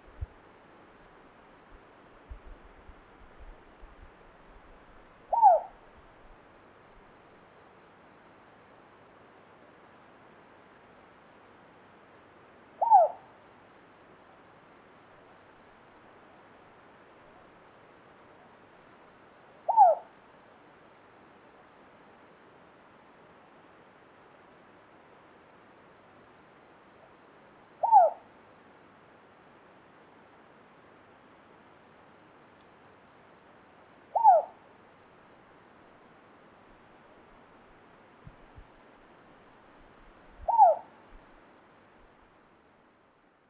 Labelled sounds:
Collared Scops Owl (Otus lettia)
- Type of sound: song